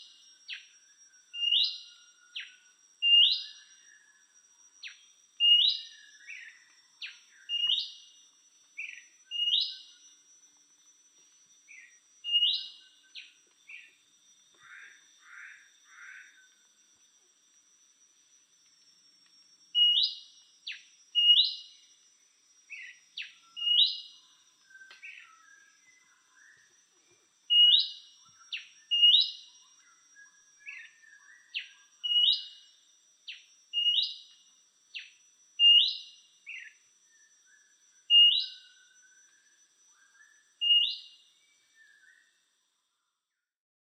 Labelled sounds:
Ferruginous Babbler (Pellorneum bicolor)
- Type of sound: song